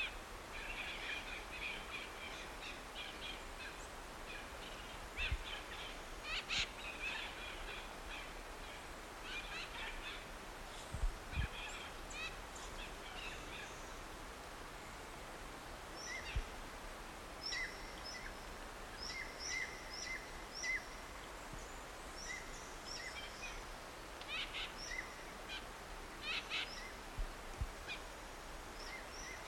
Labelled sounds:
Golden-plumed Parakeet (Leptosittaca branickii)
- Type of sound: call